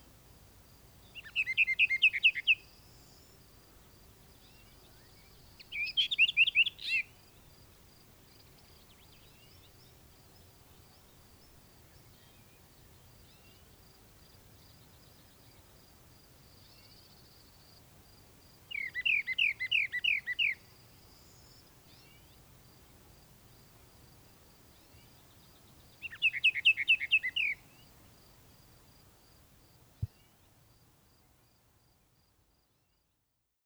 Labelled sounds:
Western Orphean Warbler (Curruca hortensis)
- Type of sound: song